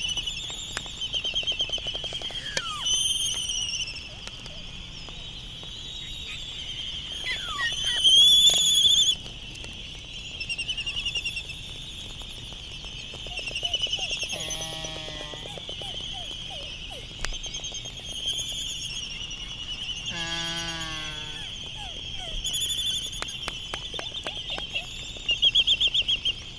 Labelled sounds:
Laysan Albatross (Phoebastria immutabilis)